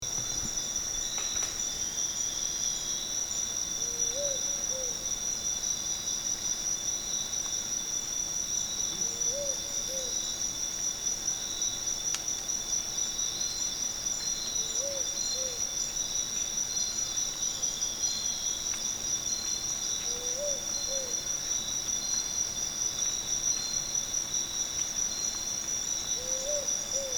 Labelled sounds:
Mindanao Hawk-Owl (Ninox spilocephala)
- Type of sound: song
- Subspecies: spilocephala
- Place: Mindanao; Zamboanga Watershed, Japa, Philippines
- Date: 2009-12-12
- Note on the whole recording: Previously published on AVoCet as AV8088. Certainty: 100%. ID determined by: not specifically indicated; recordist normally sees birds recorded and indicates if any question. GPS: estimate